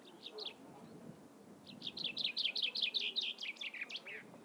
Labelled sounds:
Common Chaffinch (Fringilla coelebs)
- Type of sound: song
- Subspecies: africana
- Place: Province d’Ifrane, Meknès-Tafilalet, Morocco
- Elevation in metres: 1700
- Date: 2016-04-02 11:00
- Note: ME66. Unedited record, wind réduction